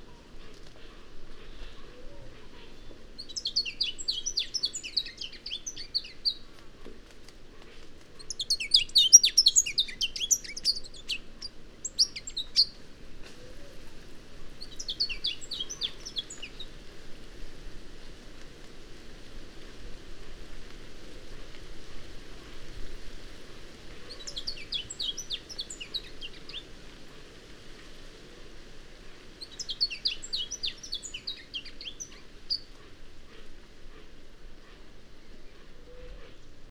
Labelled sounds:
Orinoco Saltator (Saltator orenocensis)
- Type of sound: song